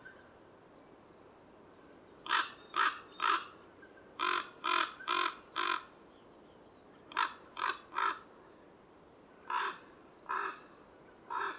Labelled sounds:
Northern Raven (Corvus corax)